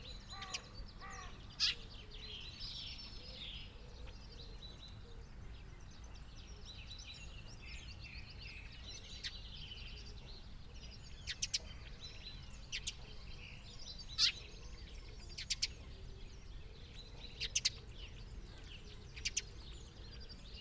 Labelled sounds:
Eurasian Tree Sparrow (Passer montanus)
- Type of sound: call